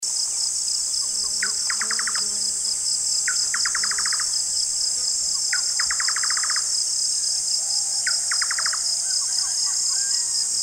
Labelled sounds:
Madagascar Nightjar (Caprimulgus madagascariensis)
- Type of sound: song
- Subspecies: madagascariensis
- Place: Mahajanga, Madagascar
- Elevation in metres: 40
- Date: 2013-12-03 05:30